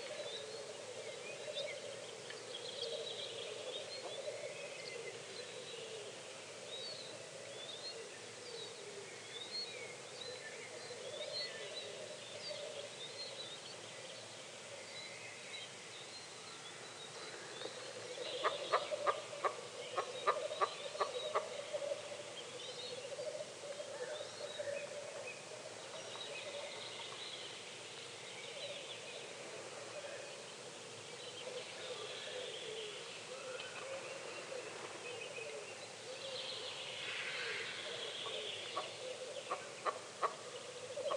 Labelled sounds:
Western Capercaillie (Tetrao urogallus)
- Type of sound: call